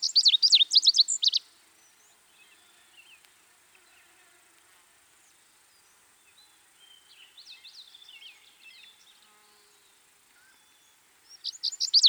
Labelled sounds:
Lazuli Bunting (Passerina amoena)
- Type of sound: song